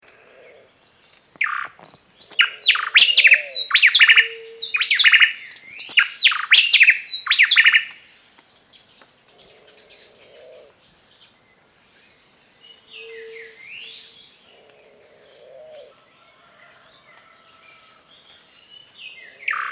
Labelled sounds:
Bay Wren (Cantorchilus nigricapillus)
- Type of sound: song
- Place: Los Chiles, Provincia de Alajuela, Costa Rica
- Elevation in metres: 50
- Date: 2019-07-18 07:00